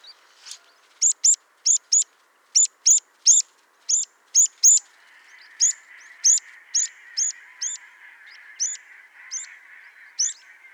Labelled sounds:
European Rock Pipit (Anthus petrosus)
- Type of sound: call, flight call
- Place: Baie d'Authie, France
- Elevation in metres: 0
- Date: 2018-12-28 09:30